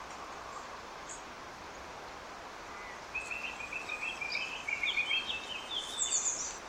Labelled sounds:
Eurasian Whimbrel (Numenius phaeopus)
- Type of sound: flight call
- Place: Estuário do Âncora, Caminha, Viana do Castelo, Portugal
- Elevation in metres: 0
- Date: 2024-03-24 09:33